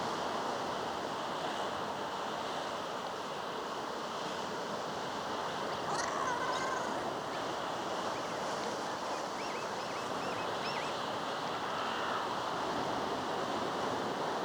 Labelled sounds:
Common Murre (Uria aalge)